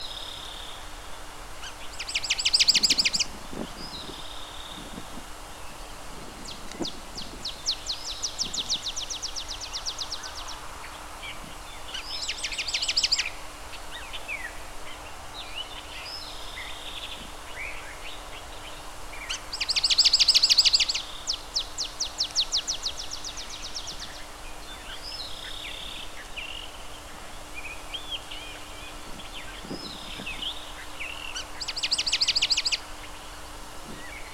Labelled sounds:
Canyon Towhee (Melozone fusca)
- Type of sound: call
- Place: Santa Rosa area, Nuevo Leon, Mexico
- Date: 2000-06-01 16:00
- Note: ID certainty 100%. (Archiv. tape 102 side A track 25 seq. A)